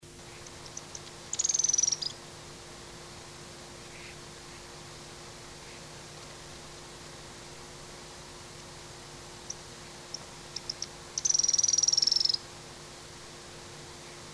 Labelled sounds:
White-browed Tit-Spinetail (Leptasthenura xenothorax)
- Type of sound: call
- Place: Cusco: Abra Malaga (Polylepis woodland), Peru
- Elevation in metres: 4300
- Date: 1983-07-16